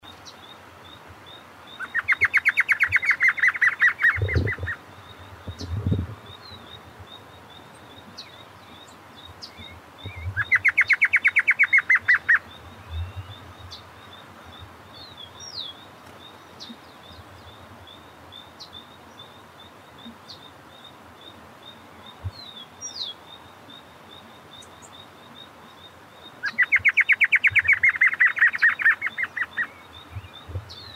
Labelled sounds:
Large-billed Antwren (Herpsilochmus longirostris)
- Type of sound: call, song
- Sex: female, male
- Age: adult
- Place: Patrocínio, Minas Gerais State, Brazil
- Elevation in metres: 950
- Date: 2022-11-13 09:00